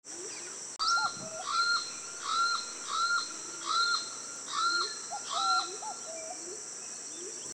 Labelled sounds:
Channel-billed Cuckoo (Scythrops novaehollandiae)
- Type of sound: song
- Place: Kingfisher Park Julatten, Atherton Tableland Qld, Australia
- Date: 2011-12-24 07:08